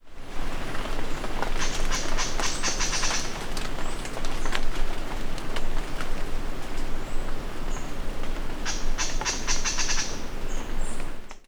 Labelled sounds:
Lineated Foliage-gleaner (Syndactyla subalaris)
- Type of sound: call
- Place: Napo: 'Cabañas San Isidro', 1-2 km SW Cosanga, Ecuador
- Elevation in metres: 2100
- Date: 2024-03-10 11:05